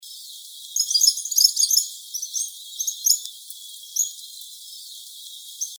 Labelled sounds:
Cattle Tyrant (Machetornis rixosa)
- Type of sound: call
- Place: Garzón, Huila, Colombia
- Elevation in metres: 1500
- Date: 2020-09-09 08:30